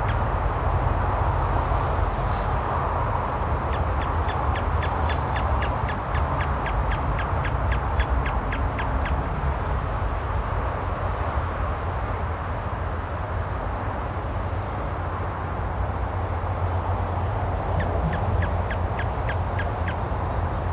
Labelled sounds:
Southern White-fringed Antwren (Formicivora grisea)
- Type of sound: call